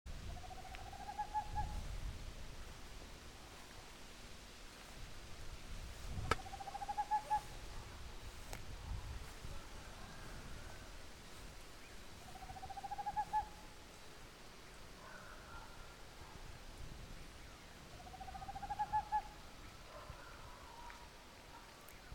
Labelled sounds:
Tropical Screech Owl (Megascops choliba)
- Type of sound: song
- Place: Foz do Iguaçu, Foz do Iguaçu, Paraná, Brazil
- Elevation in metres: 180
- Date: 2020-10-05 05:24